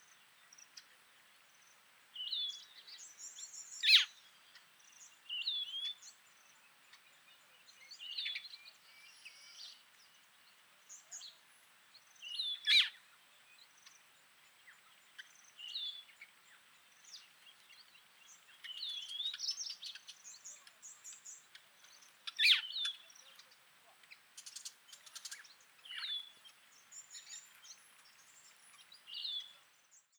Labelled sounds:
Yellow-throated Longclaw (Macronyx croceus)
- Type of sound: song